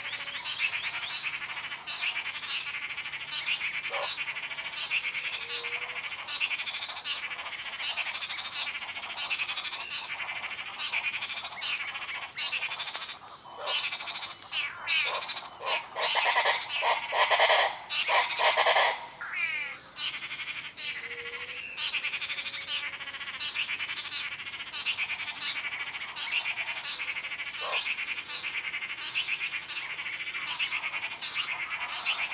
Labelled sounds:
Lance-tailed Manakin (Chiroxiphia lanceolata)